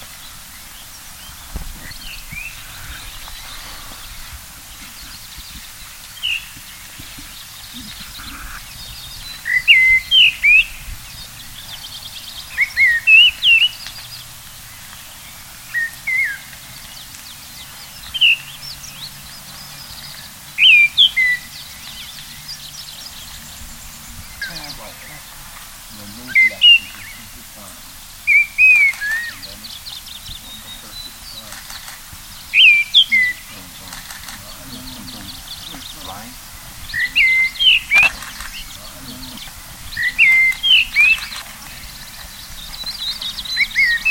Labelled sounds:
Chinese Thrush (Turdus mupinensis)
- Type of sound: song